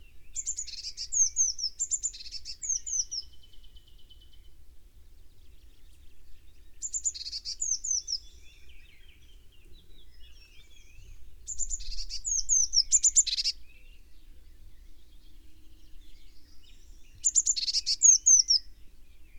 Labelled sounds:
Eurasian Blue Tit (Cyanistes caeruleus)
- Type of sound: song
- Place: Ferrières-les-Verreries, Hérault, Languedoc-Roussillon Midi-Pyrénées, France
- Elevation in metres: 320
- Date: 2013-05-26 10:00
- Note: Tascam DR05 et Parabole Telinga mono, Mas de Baume 34, le 26 mai 2013